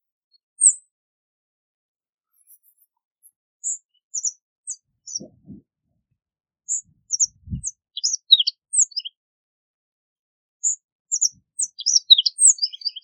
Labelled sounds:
Rock Bunting (Emberiza cia)
- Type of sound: song